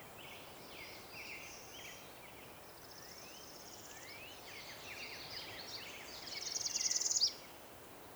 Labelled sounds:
Northern Parula (Setophaga americana)
- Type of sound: song
- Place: Point Pelee National Park (near Wheatley), Essex County, Ontario, Canada
- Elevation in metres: 180
- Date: 2023-05-17 16:00